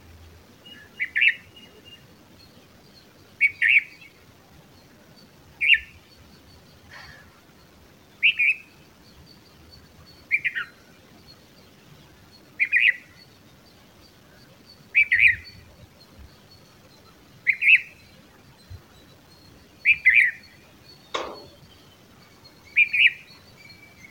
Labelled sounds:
Red-vented Bulbul (Pycnonotus cafer)